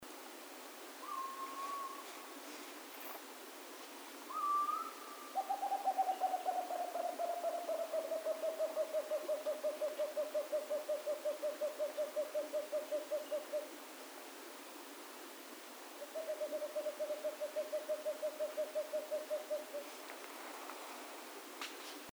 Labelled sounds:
White-throated Screech Owl (Megascops albogularis)
- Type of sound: call, song
- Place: West slope Cerro Huicsacunga, Amazonas dept., Peru
- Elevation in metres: 2500
- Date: 2008-07-16 20:30